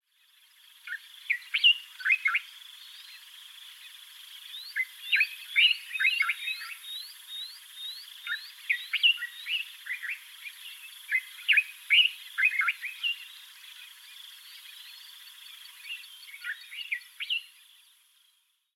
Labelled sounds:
African Red-eyed Bulbul (Pycnonotus nigricans)
- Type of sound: call
- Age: adult
- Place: City of Matlosana, Southern DC, North West, South Africa
- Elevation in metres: 1400
- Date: 2020-12-18 04:30
- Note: Calling from thick growth of thorn trees